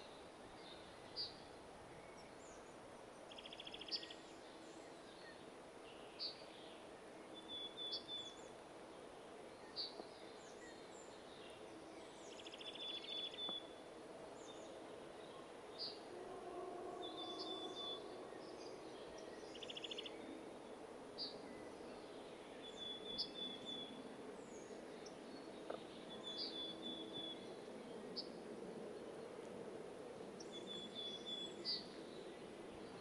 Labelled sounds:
Willow Tit (Poecile montanus)
- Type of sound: call